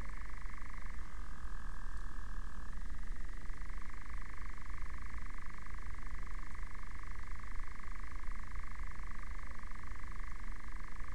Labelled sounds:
European Nightjar (Caprimulgus europaeus)
- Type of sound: song